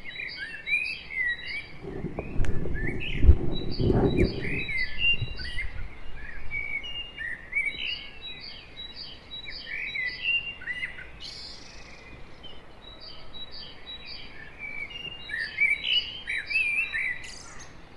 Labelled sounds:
Common Blackbird (Turdus merula)
- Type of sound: song